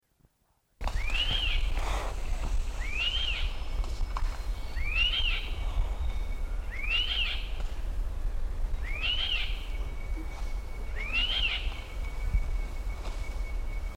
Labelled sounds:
Black-bellied Cuckooshrike (Edolisoma montanum)
- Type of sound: duet
- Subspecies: montanum
- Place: "Ambua Lodge" area, Southern Highlands Province, Papua New Guinea
- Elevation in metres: 2300
- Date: 1996-08-11
- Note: Reference: NG4: 20:45-21:10